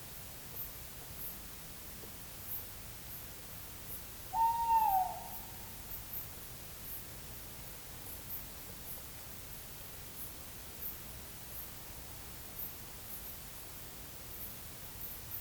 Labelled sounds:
Tawny Owl (Strix aluco)
- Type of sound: song
- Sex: male
- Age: adult
- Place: Plavecké Podhradie, Malacky District, Bratislava Region, Slovakia
- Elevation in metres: 480
- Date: 2018-09-19 22:00